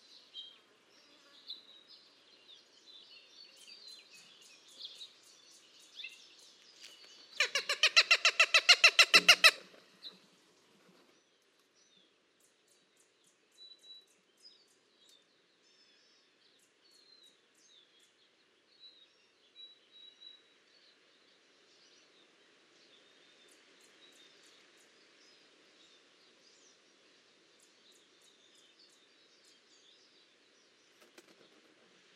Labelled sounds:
Cooper's Hawk (Accipiter cooperii)
- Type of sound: call